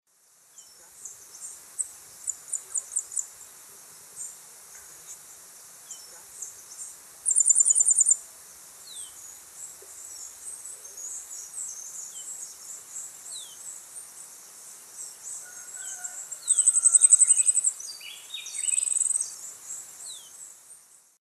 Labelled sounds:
Yellow-faced Grassquit (Tiaris olivaceus)
- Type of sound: call, song
- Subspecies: pusilla
- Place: Pichincha: Mindo area, Ecuador
- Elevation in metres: 1250